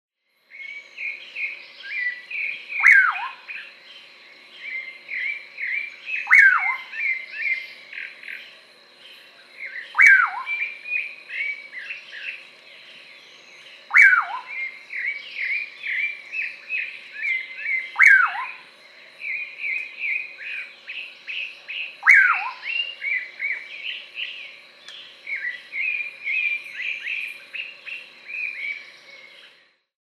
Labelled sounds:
Pauraque (Nyctidromus albicollis)
- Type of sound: song
- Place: Parque Natural Augusto Rushi, São José dos Campos, SP, Brazil
- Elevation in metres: 750
- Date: 2016-09-11 05:30
- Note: Recorded in a fragment (640 hec.) of Atlantic Forest